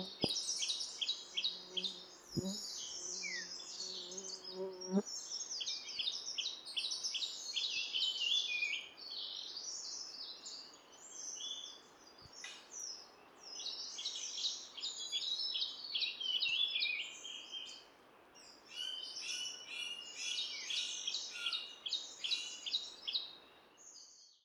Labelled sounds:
Bay Woodpecker (Blythipicus pyrrhotis)